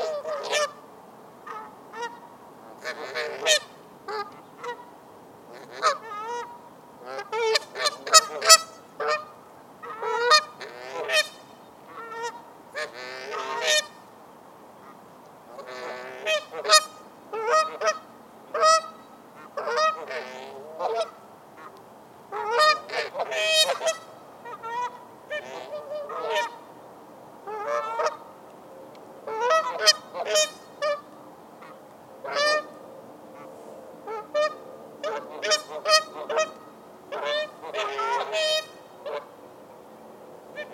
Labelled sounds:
Canada Goose (Branta canadensis)
- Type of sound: call